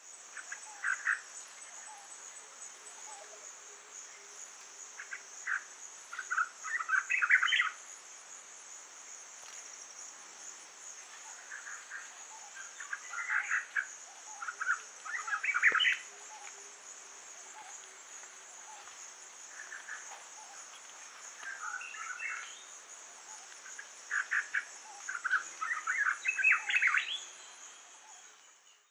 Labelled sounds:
Little Greenbul (Eurillas virens)
- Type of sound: song
- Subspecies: erythroptera
- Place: Forêt de Boukitingo, Oussouye, Casamance, Senegal
- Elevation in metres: 30
- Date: 2019-07-04 09:00